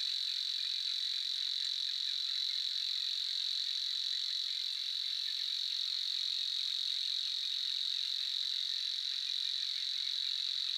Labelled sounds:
Savi's Warbler (Locustella luscinioides)
- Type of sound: song